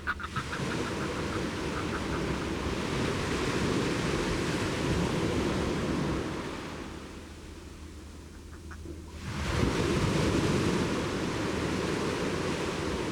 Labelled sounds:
Northern Fulmar (Fulmarus glacialis)
- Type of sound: call